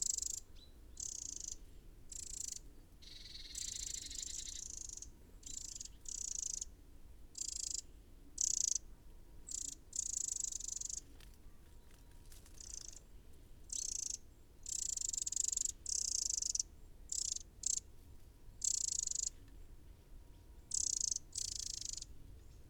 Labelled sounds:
Eurasian Wren (Troglodytes troglodytes)
- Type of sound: call